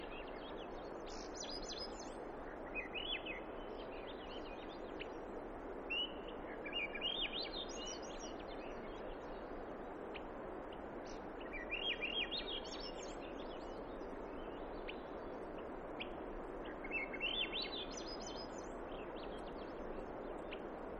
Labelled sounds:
Swainson's Thrush (Catharus ustulatus)
- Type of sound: song
- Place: Walker Lake North, Alaska, United States
- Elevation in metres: 214
- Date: 2014-07-01